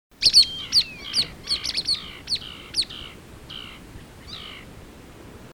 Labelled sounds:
Brown-backed Chat-Tyrant (Ochthoeca fumicolor)
- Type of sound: chatter
- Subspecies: brunneifrons
- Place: Tungurahua: 1 km SE Lag. del Tambo, Cordillera de los Llanganates, Ecuador
- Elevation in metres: 3700
- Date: 1992-05-03 06:05